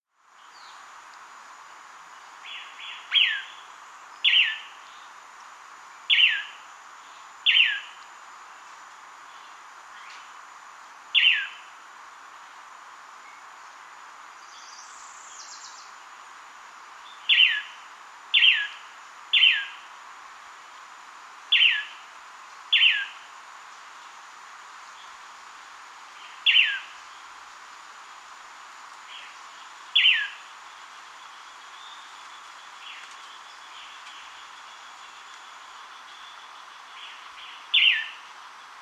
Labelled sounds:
Yungas Manakin (Chiroxiphia boliviana)
- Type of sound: call
- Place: San Pedro area, Cuzco, Peru
- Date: 2009-07-30 12:00
- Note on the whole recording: ID certainty 100%. (Archiv. tape 547 side A track 34 seq. A)